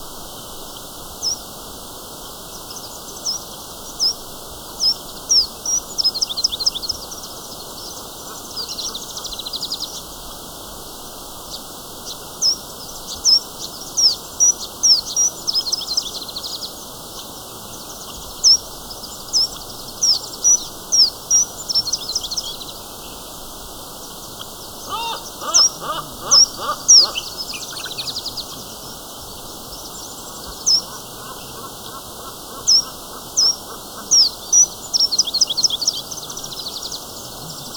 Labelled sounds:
Malachite Sunbird (Nectarinia famosa)
- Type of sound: song
- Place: Banda-cottage, forest edge, agricultur landscape, Mafwemiro forest, Mpwapwa, Dodoma Region, Tanzania
- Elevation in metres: 1864
- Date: 2019-06-21 06:35